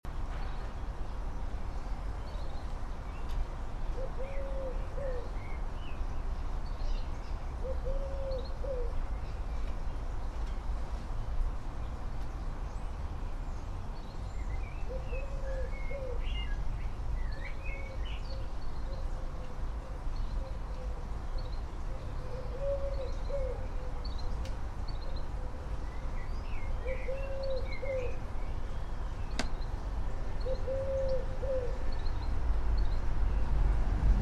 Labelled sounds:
Eurasian Collared Dove (Streptopelia decaocto)
- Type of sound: song
- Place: Norwich, Norfolk, England, United Kingdom
- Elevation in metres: 10
- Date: 2017-04-01 07:00